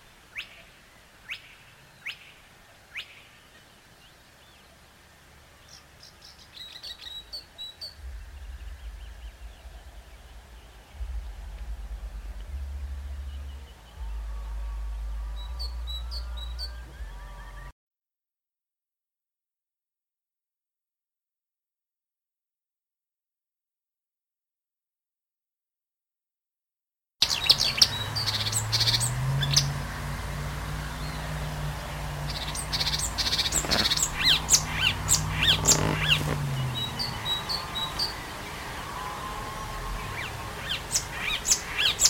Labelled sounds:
Marsh Warbler (Acrocephalus palustris)
- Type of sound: song